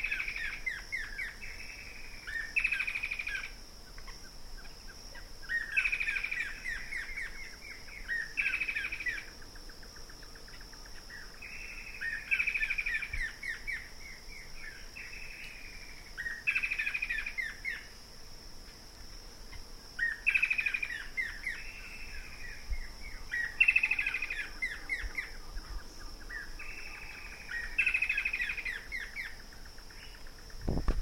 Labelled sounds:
Blackish Antbird (Cercomacroides nigrescens)
- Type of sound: song